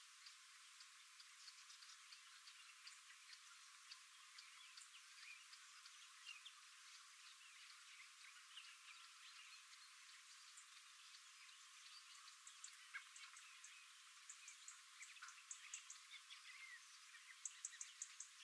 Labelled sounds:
European Robin (Erithacus rubecula)
- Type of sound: call